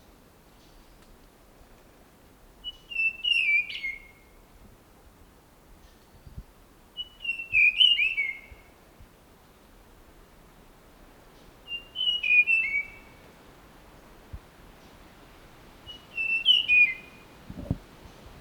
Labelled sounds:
Olive-flanked Ground Robin (Cossypha anomala)
- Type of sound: song